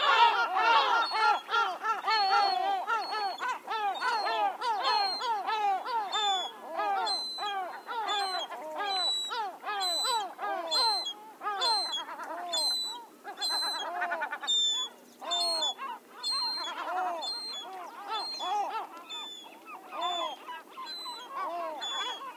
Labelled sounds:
Yellow-legged Gull (Larus michahellis)